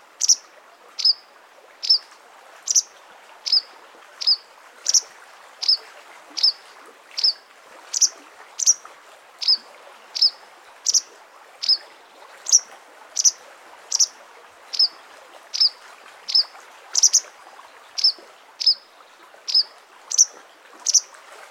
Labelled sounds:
White Wagtail (Motacilla alba)
- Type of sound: alarm call